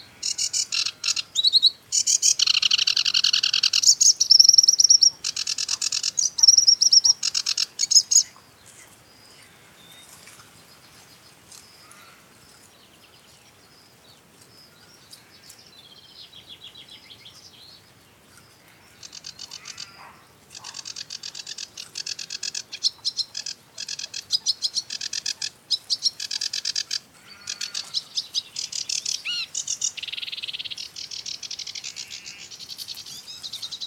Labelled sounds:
Sedge Warbler (Acrocephalus schoenobaenus)
- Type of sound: song